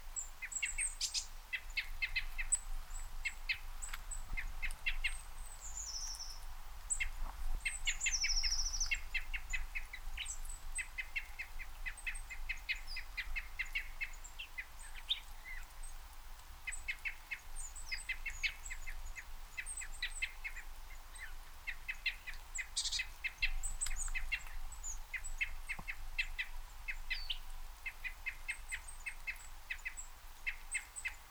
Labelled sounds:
Red Crossbill (Loxia curvirostra)